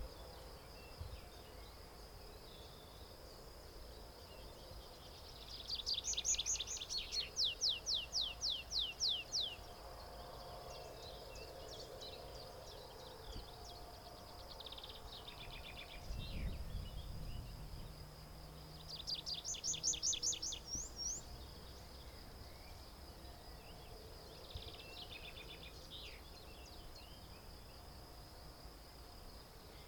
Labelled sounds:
Tree Pipit (Anthus trivialis)
- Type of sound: song